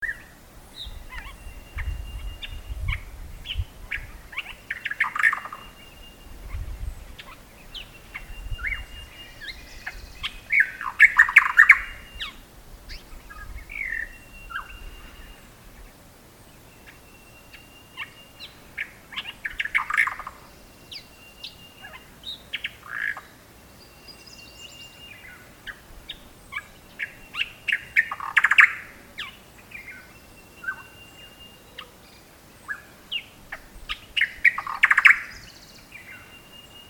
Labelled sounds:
Eastern Nicator (Nicator gularis)
- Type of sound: song
- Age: adult
- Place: Berg-en-dal Rest Camp, Kruger National Park, South Africa
- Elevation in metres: 380
- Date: 2019-10-17 14:00
- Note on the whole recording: An adult bird calling over prolonged periods from within a dense thicket